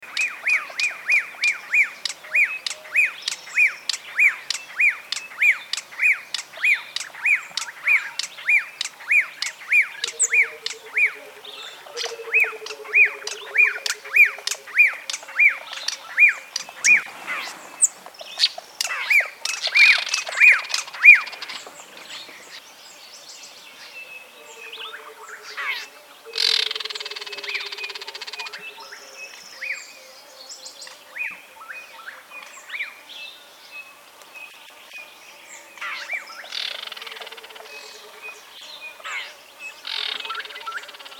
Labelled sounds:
Black-backed Puffback (Dryoscopus cubla)
- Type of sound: song
- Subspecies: hamatus
- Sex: male
- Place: Mkhuze Game Reserve, Kwazulu-Natal, South Africa
- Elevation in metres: 120
- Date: 2019-11-06 09:12